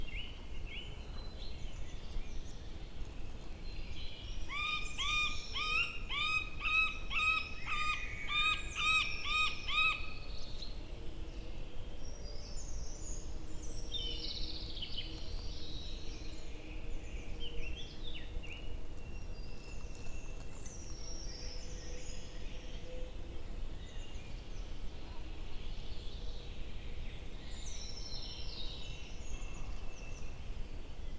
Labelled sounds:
Middle Spotted Woodpecker (Dendrocoptes medius)
- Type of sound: song
- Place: Arrondissement de Poitiers (near Béruges), Vienne, Nouvelle-Aquitaine, France
- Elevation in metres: 130
- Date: 2021-04-18 10:00